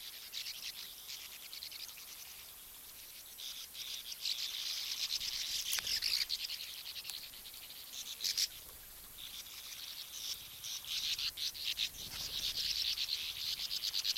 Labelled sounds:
Sand Martin (Riparia riparia)
- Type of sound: call, song
- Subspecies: riparia
- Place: Foam Lake No. 276 (near Leslie), Division No. 10, Saskatchewan, Canada
- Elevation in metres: 550
- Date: 2013-06-24 14:34
- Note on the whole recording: Part 3 Modifications: HPF 500